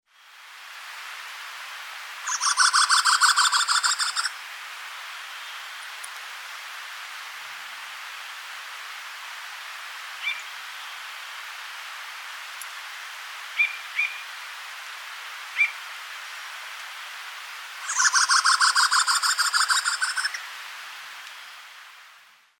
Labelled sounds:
Northern Mountain Cacique (Cacicus leucoramphus)
- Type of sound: call
- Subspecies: leucoramphus
- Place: Napo: upper Cordillera de los Huacamayos, Ecuador
- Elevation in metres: 2150
- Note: Moore et al. 2013: Bird Sounds of Ecuador DVD At a nesting colony